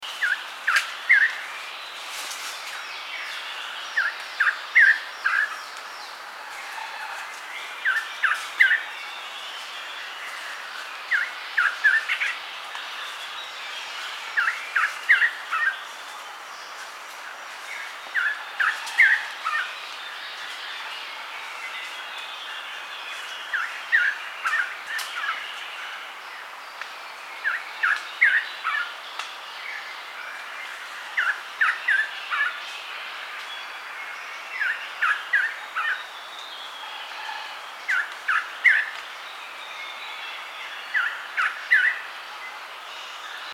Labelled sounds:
Stripe-faced Greenbul (Arizelocichla striifacies)
- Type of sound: song
- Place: Vicongwa Camp area, Udzungwa NP, Iringa Region, Tanzania
- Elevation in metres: 1360
- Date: 2017-10-08 06:22